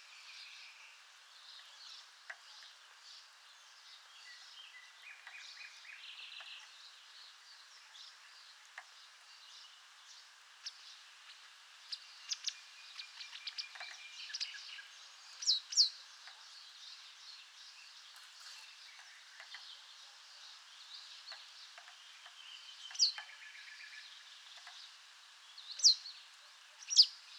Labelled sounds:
White Wagtail (Motacilla alba)